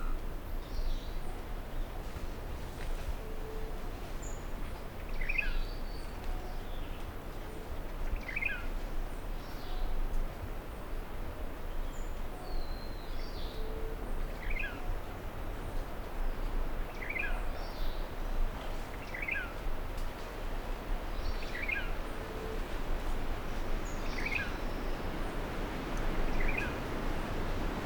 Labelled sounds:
White-bellied Wren (Uropsila leucogastra)
- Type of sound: song